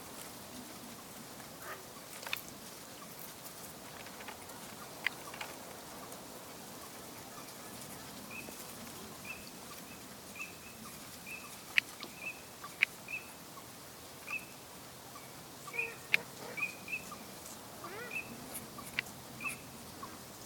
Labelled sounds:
Bluethroat (Luscinia svecica)
- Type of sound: call